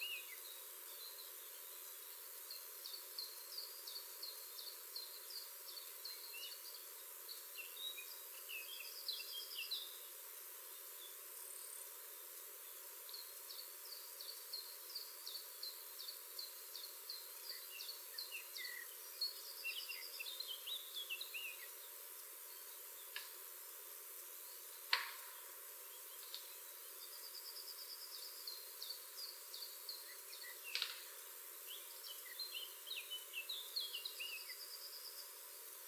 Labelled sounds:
Eurasian Blackcap (Sylvia atricapilla)
- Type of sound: song